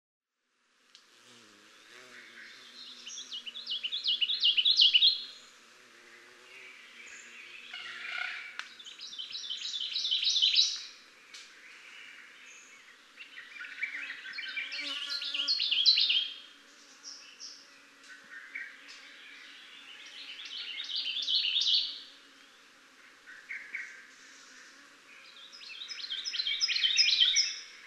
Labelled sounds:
Laura's Woodland Warbler (Phylloscopus laurae)
- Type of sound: song
- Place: Escarpment road, Northern Province, Zambia
- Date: 2016-09-15 06:30